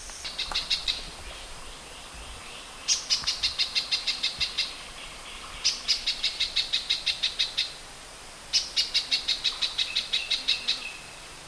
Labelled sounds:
Streaky-breasted Spiderhunter (Arachnothera affinis)
- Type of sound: alarm call, call
- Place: Gunung Halimun NP, West Java, Indonesia
- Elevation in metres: 1300
- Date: 2014-09-28 09:30
- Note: after playback of XC204212